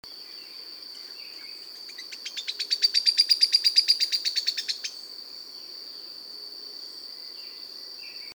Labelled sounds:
Buff-fronted Foliage-gleaner (Dendroma rufa)
- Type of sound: song
- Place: Parque Nacional Iguazú, Misiones, Argentina
- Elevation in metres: 190
- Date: 2002-11-19 06:58